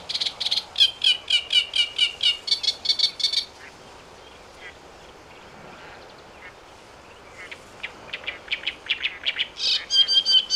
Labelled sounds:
Great Reed Warbler (Acrocephalus arundinaceus)
- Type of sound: song